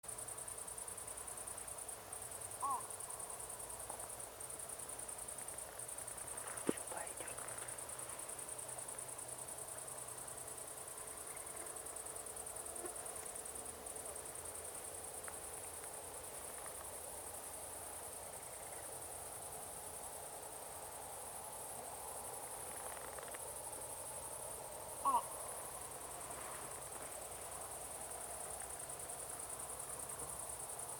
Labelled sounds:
Eurasian Bittern (Botaurus stellaris)
- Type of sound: flight call
- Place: Novokhopyorsky District, Voronezhskaya oblast, Russian Federation
- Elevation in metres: 80
- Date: 2014-08-17 20:30